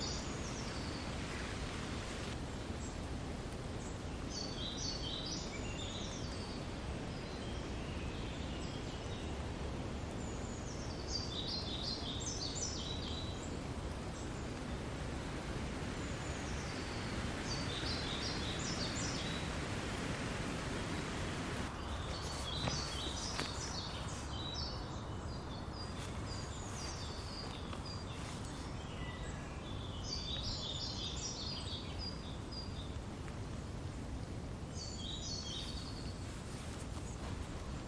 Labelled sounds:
European Pied Flycatcher (Ficedula hypoleuca)
- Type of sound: song